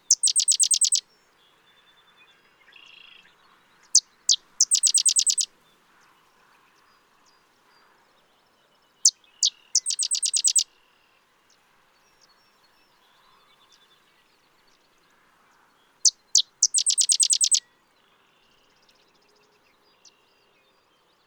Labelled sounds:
Sedge Wren (Cistothorus stellaris)